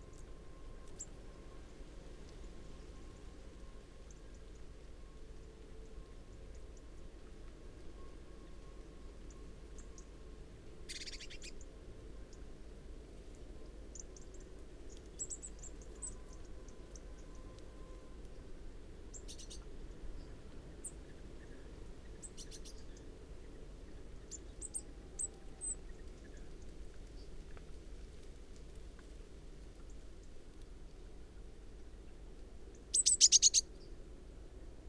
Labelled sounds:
Eurasian Blue Tit (Cyanistes caeruleus)
- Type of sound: call